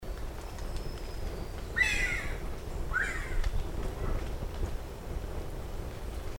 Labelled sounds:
Slaty-breasted Wood Rail (Aramides saracura)
- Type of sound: song
- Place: Praia do Felix, Ubatuba, Sao Paulo, Brazil
- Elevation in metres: 2
- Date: 2004-02-16 06:37